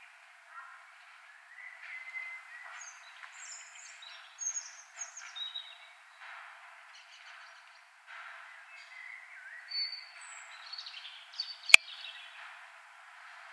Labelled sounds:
European Robin (Erithacus rubecula)
- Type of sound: song